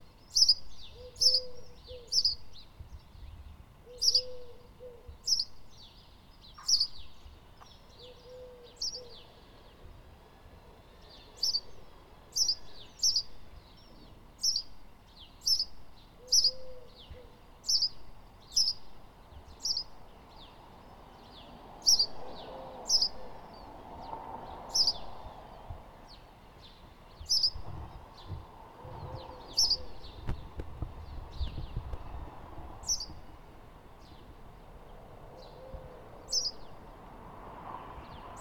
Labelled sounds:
House Sparrow (Passer domesticus)
- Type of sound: call
- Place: Great Britain (near Hope), Derbyshire, England, United Kingdom
- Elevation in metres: 170
- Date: 2020-01-13 09:00